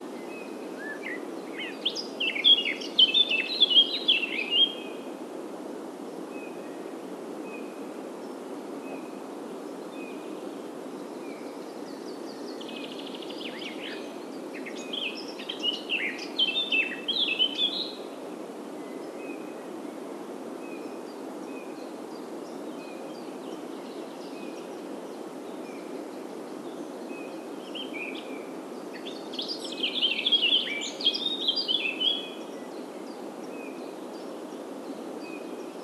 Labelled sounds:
Eurasian Blackcap (Sylvia atricapilla)
- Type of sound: song
- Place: Siebentischwald, Augsburg, Bavarian Swabia, Bavaria, Germany
- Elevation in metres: 500
- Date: 2014-05-25 06:00